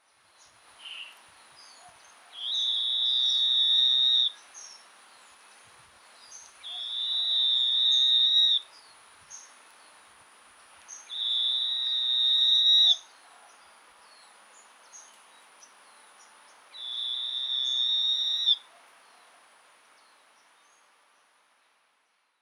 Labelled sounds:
Common Iora (Aegithina tiphia)
- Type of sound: song
- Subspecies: horizoptera
- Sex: male
- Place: Gardens Bay East, Singapore
- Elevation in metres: 5
- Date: 2022-07-01 17:30